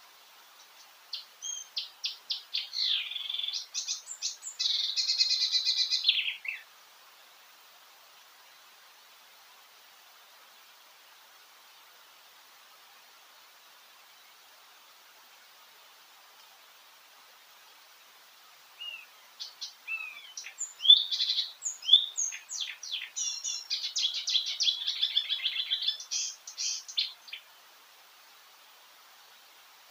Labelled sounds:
Marsh Warbler (Acrocephalus palustris)
- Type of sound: song